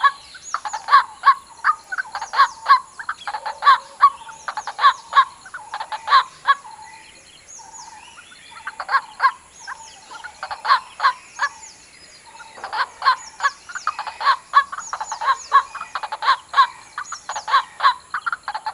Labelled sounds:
White-breasted Waterhen (Amaurornis phoenicurus)
- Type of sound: song